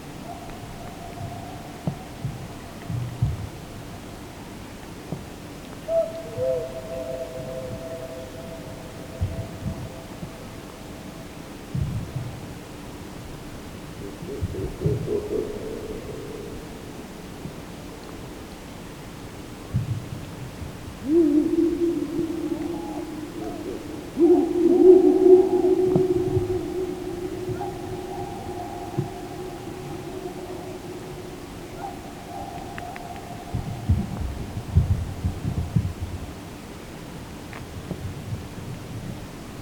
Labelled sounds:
Ural Owl (Strix uralensis)
- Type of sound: song